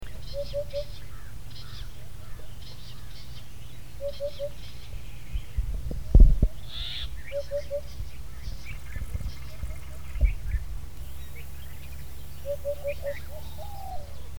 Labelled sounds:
Eurasian Hoopoe (Upupa epops)
- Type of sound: song
- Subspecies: ceylonensis
- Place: Masinagudi, Tamil Nadu, India
- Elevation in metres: 950
- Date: 2010-01-25